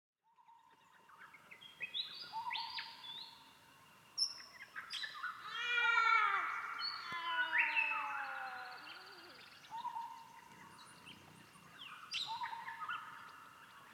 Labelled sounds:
Australian Raven (Corvus coronoides)
- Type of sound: call
- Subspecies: coronoides
- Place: The Pilliga, New South Wales, Australia
- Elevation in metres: 320
- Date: 2020-06-27 09:30